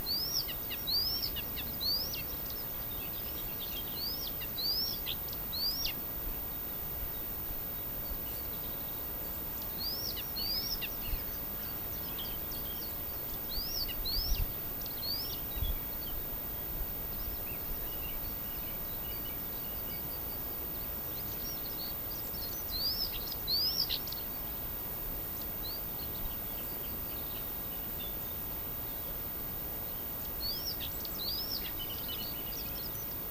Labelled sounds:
European Stonechat (Saxicola rubicola)
- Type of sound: song
- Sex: male
- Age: adult
- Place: Emsland (near Haselünne), Lower Saxony, Germany
- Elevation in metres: 10
- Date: 2023-03-29 12:10
- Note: To me a very unusual type of song, which I have never heard before. Without seeing the bird I would not have been able to determine the species